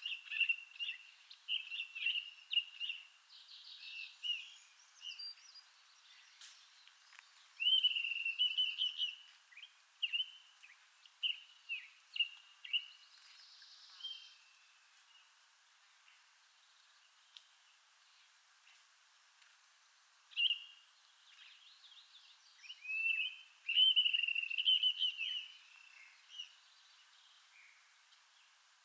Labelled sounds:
Dusky-capped Flycatcher (Myiarchus tuberculifer)